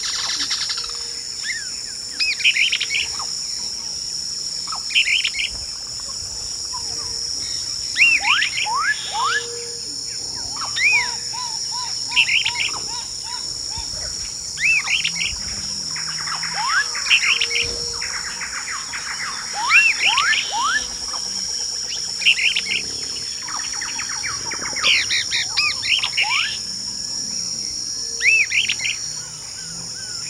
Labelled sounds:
Large Elaenia (Elaenia spectabilis)
- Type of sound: song